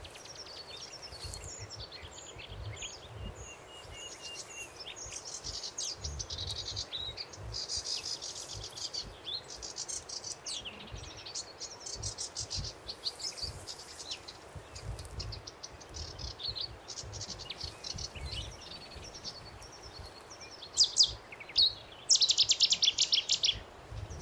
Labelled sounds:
Sedge Warbler (Acrocephalus schoenobaenus)
- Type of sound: song